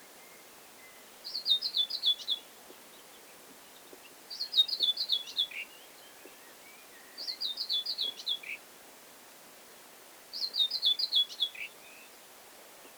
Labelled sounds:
Common Whitethroat (Curruca communis)
- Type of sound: song